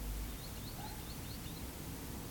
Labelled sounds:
Green Sandpiper (Tringa ochropus)
- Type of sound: nocturnal flight call
- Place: Great Britain (near Dunfermline), Fife, Scotland, United Kingdom
- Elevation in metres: 80
- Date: 2023-04-23 23:45